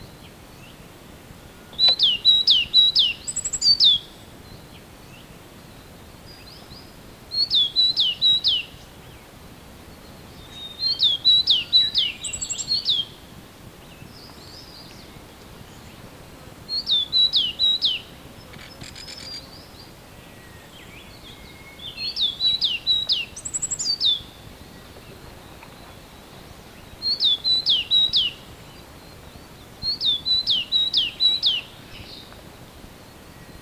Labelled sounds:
Elegant Tit (Pardaliparus elegans)
- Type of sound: song
- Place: Luzon; Mt. Polis, Philippines
- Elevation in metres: 1900
- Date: 1985-03-06 07:50
- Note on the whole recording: Several birds in treetops, one bird singing. On open forest slope right below the pass